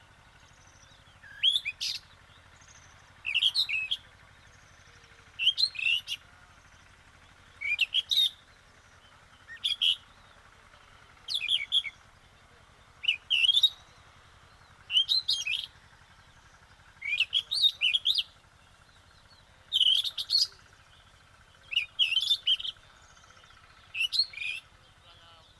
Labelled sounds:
Rufous-tailed Scrub Robin (Cercotrichas galactotes)
- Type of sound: song